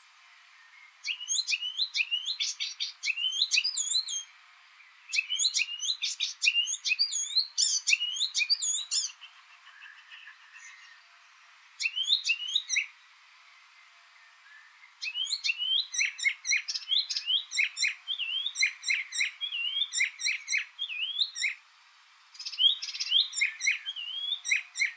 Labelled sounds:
Icterine Warbler (Hippolais icterina)
- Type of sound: song